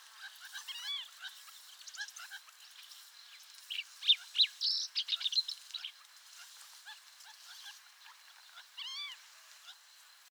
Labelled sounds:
Green-tailed Towhee (Pipilo chlorurus)